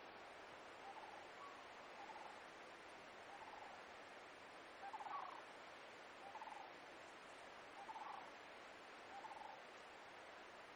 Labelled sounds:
Sandhill Crane (Antigone canadensis)
- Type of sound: call